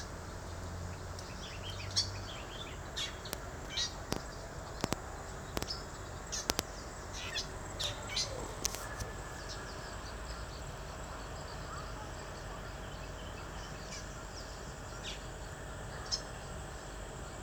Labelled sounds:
Glossy-backed Drongo (Dicrurus divaricatus)